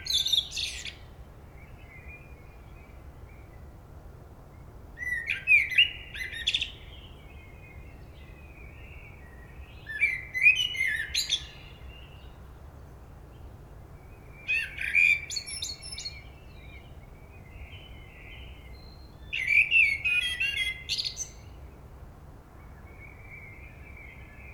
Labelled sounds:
Common Blackbird (Turdus merula)
- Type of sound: song